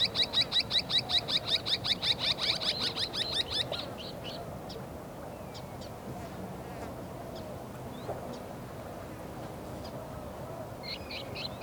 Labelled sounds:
Scissor-tailed Kite (Chelictinia riocourii)